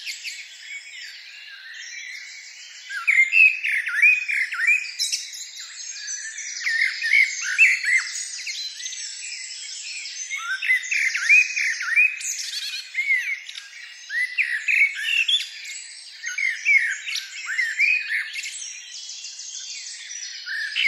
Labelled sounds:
Common Blackbird (Turdus merula)
- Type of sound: song